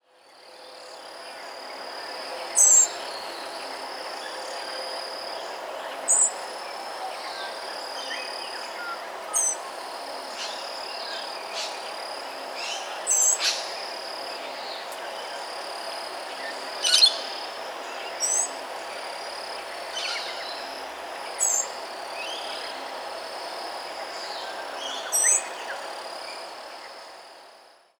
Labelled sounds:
Bassian Thrush (Zoothera lunulata)
- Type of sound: call
- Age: adult
- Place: Woorabinda Bushland Reserve, Stirling, Adelaide Hills Council, South Australia, Australia
- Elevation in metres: 460
- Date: 2023-01-07 07:52
- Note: Bird calling roughly 4 metres away from recorder. Contact call, similar to, but softer than Eurasian Blackbird. Edited in iZotope RX7 - High Pass Filter 1000Hz, Normalise -3.0dB